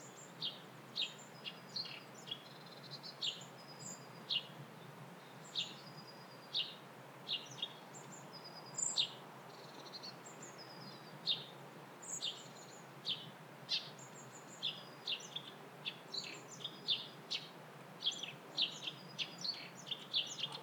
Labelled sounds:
Eurasian Tree Sparrow (Passer montanus)
- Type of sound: call